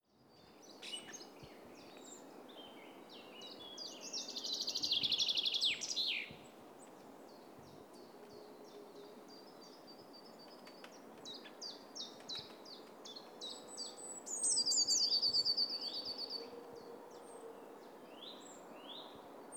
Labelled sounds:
Common Chaffinch (Fringilla coelebs)
- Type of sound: song
- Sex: male
- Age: adult
- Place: Warszawa, Warszawa, mazowieckie, Poland
- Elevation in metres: 80
- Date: 2020-04-14 08:30
- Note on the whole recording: Riparian woodland